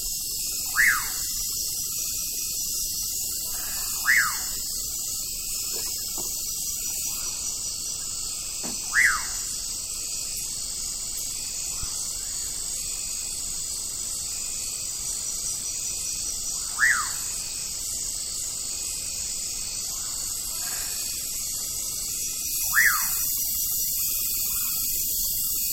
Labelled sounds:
Pauraque (Nyctidromus albicollis)
- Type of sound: song